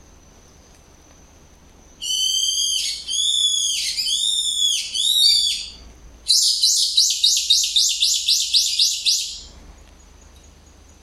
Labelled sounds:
Brown-eared Bulbul (Hypsipetes amaurotis)
- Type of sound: call, song
- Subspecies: botelensis
- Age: adult
- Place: Lanyu, Taitung County, Taiwan
- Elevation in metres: 60
- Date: 2020-02-29 15:00